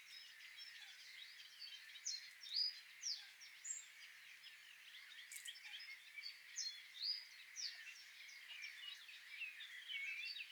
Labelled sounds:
Cetti's Warbler (Cettia cetti)
- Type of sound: song